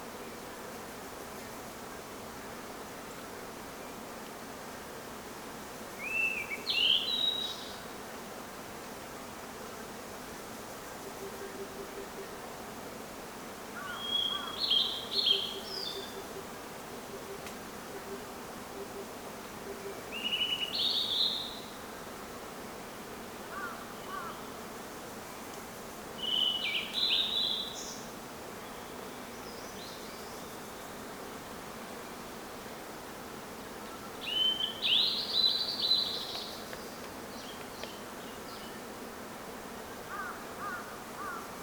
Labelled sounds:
Yellow-rumped Flycatcher (Ficedula zanthopygia)
- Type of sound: song